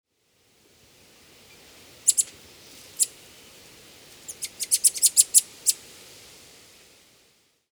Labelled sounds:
Green-headed Tanager (Tangara seledon)
- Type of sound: alarm call
- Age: adult
- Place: Tinguá, Nova Iguaçu, Rio de Janeiro, Brazil
- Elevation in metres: 350
- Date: 2020-08-11 10:23
- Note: Alimentando-se em comedouro (birdfeeder)